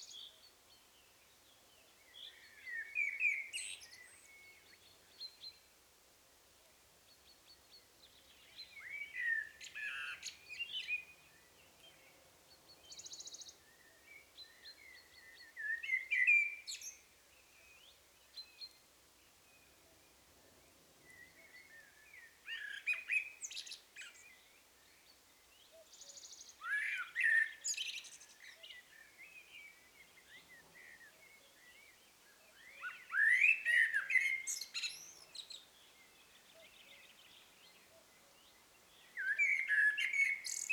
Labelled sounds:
Common Blackbird (Turdus merula)
- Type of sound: song